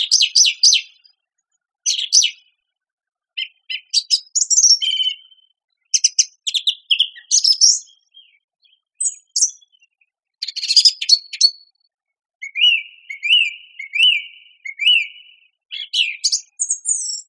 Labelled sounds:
Song Thrush (Turdus philomelos)
- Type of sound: song